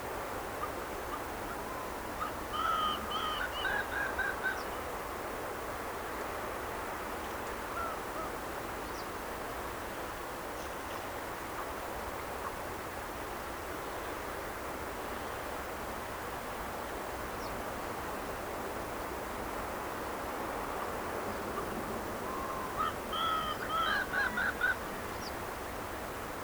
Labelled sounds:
Slender-billed Gull (Chroicocephalus genei)